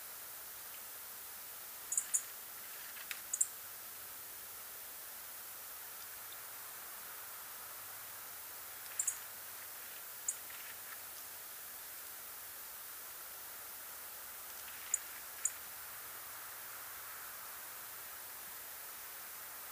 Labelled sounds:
Dark-eyed Junco (Junco hyemalis)
- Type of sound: call